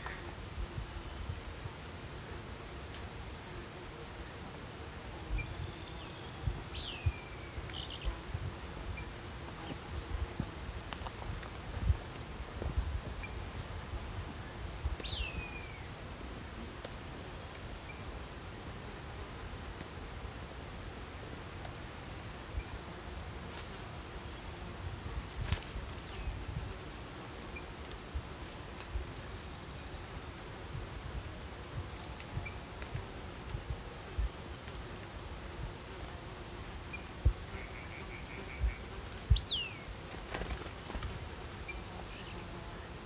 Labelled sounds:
Santa Marta Mountain Tanager (Anisognathus melanogenys)
- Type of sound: call